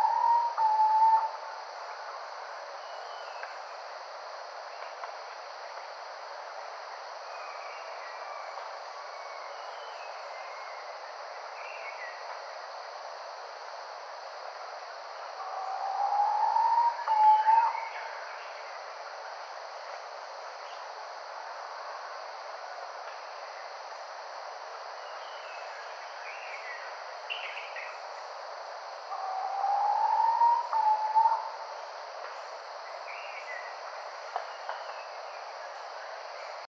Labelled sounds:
Philippine Pitta (Erythropitta erythrogaster)
- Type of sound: song